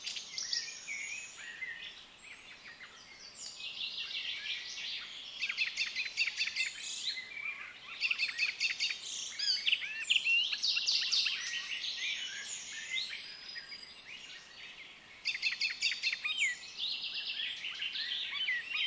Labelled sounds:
Icterine Warbler (Hippolais icterina)
- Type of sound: song